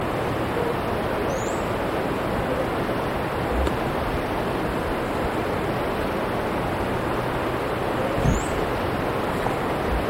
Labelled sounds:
Red-capped Flowerpecker (Dicaeum geelvinkianum)
- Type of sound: song
- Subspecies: diversum
- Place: Tembagapura, Freeport, Papua, Indonesia
- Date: 2002-04-17 10:26